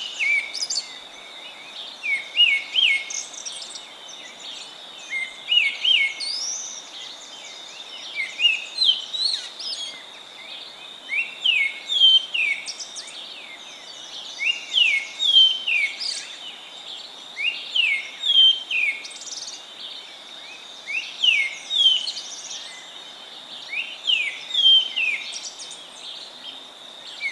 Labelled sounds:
Great Thrush (Turdus fuscater)
- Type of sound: dawn song